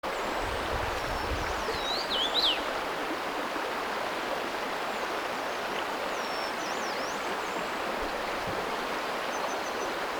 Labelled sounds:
Common Rosefinch (Carpodacus erythrinus)
- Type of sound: song
- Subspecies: grebnitskii
- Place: Momskiy Natsional'nyy Ulus, Sakha Republic, Russian Federation
- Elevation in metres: 500
- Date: 2021-06-14 07:30